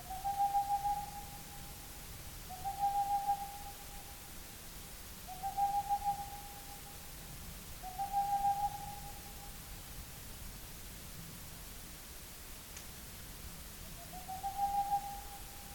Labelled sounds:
Boreal Owl (Aegolius funereus)
- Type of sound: song